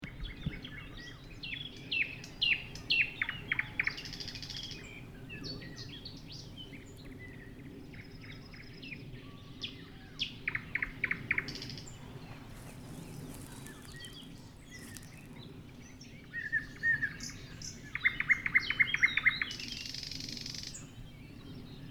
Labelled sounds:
Thrush Nightingale (Luscinia luscinia)
- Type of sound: song
- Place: Gmina Goniądz (near Dawidowizna), moniecki, podlaskie, Poland
- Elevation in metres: 110
- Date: 2016-05-23 05:00